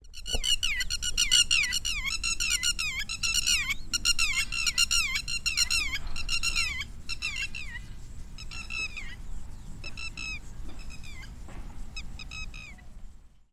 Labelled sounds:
Red-wattled Lapwing (Vanellus indicus)
- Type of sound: alarm call
- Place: Wamm Farms, Dibba Al Fujairah, Fujairah, United Arab Emirates
- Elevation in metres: 20
- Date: 2022-11-13 10:00